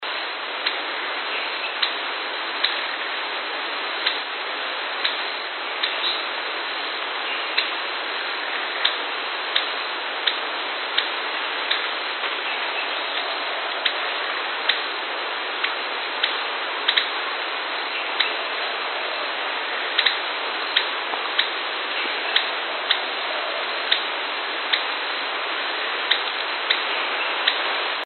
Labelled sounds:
White-chinned Woodcreeper (Dendrocincla merula)
- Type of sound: call
- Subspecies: olivascens
- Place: TI Coatá-Laranjal, south of Borba, AM, Brazil
- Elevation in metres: 30
- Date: 2006-02-09 11:40